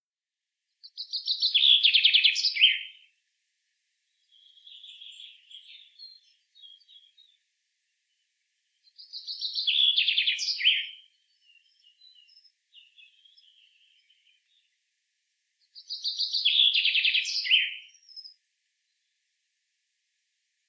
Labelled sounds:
Common Chaffinch (Fringilla coelebs)
- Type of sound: song
- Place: Le Climont, Urbeis, Bas-Rhin, Alsace, France
- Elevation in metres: 950
- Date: 2015-04-09 16:04